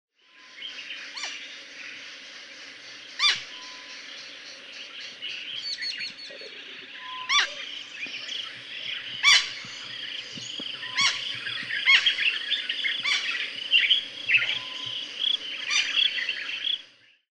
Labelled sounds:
Giant Kingfisher (Megaceryle maxima)